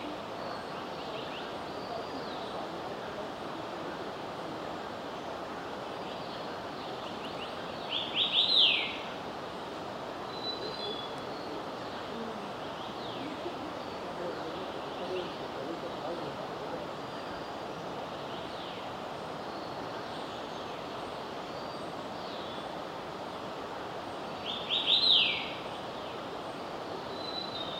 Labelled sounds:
White-eared Sibia (Heterophasia auricularis)
- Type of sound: song